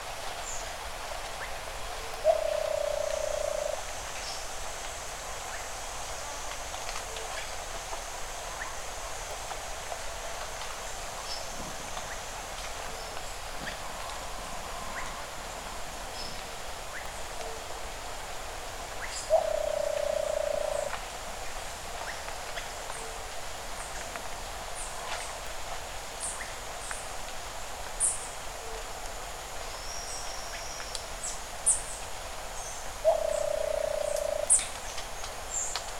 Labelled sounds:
Red-headed Barbet (Eubucco bourcierii)
- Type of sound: song
- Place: Obra la Toma, Tachira, Venezuela
- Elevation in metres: 1100
- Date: 2000-08-02 11:00
- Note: ID certainty 100%. (Archiv. tape 115 side A track 26 seq. A)